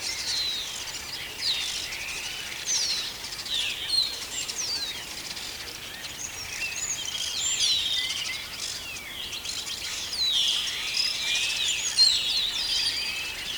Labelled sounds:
Spotless Starling (Sturnus unicolor)